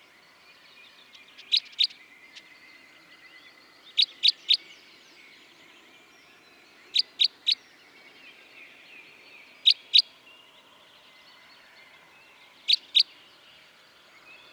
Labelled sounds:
Red Crossbill (Loxia curvirostra)
- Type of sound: flight call
- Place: Valles pagasts, Latvia
- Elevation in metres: 50
- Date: 2007-03-31 07:29
- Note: Call type N4. Seen, but visually not identified